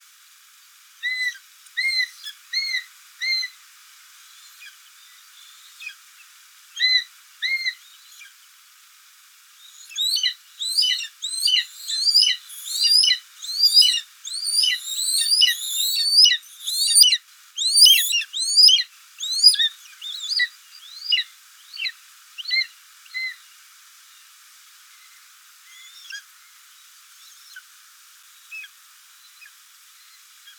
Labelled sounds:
Long-legged Buzzard (Buteo rufinus)
- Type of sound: call
- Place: Somova, Comuna Somova, Județul Tulcea, Romania
- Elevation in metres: 100
- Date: 2014-06-21 09:00